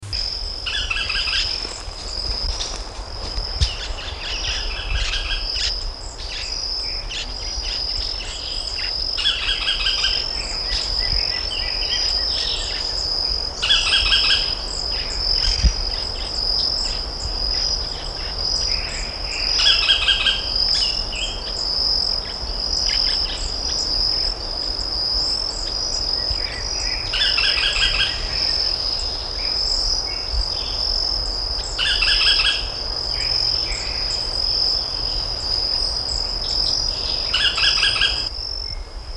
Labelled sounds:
White-eyed Foliage-gleaner (Automolus leucophthalmus)
- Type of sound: song
- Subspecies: sulphurascens
- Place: Fazenda Capricornio, Ubatuba, Brazil
- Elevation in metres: 30
- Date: 2001-10-22 07:00